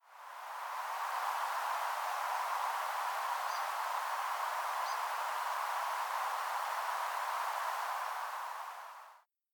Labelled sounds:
European Pied Flycatcher (Ficedula hypoleuca)
- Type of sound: nocturnal flight call
- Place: Stockholm, Stockholm Municipality, Stockholms län, Sweden
- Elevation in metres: 40
- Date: 2020-08-09 00:00
- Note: 'Wit' call